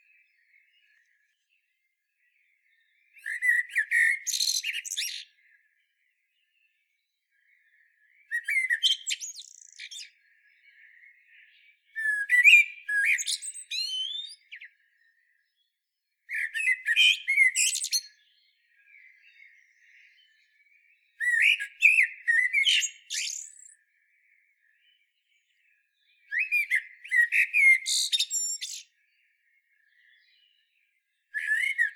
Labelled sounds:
Common Blackbird (Turdus merula)
- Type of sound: song